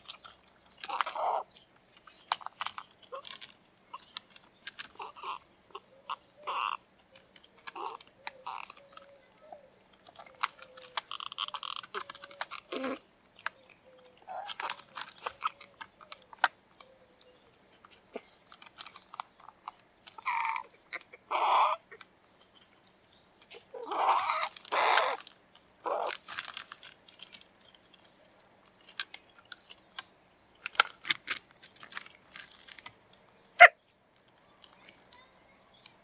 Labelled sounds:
Hooded Crow (Corvus cornix)
- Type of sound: subsong
- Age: juvenile
- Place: Berlin-Kreuzberg, Germany
- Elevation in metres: 40
- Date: 2022-06-23 08:30